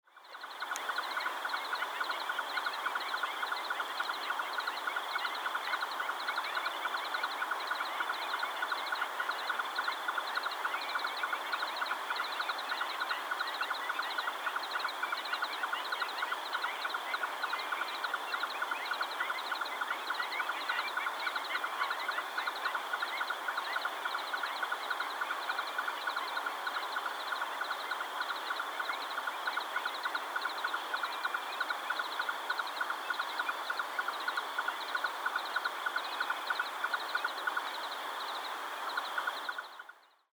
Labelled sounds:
Red-necked Nightjar (Caprimulgus ruficollis)
- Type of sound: song
- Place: Oued Souss, Morocco
- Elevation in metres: 3
- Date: 2014-02-28 18:15